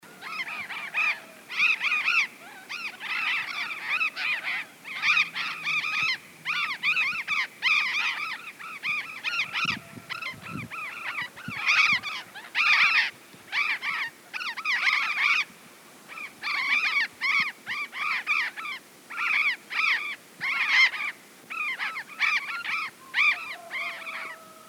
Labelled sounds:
Burrowing Parrot (Cyanoliseus patagonus)
- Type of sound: flight call
- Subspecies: andinus
- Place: Tucumán: Quilmes road, Argentina
- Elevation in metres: 1770
- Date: 2007-04-25 07:20
- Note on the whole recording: Tape ref. B 6-14, -24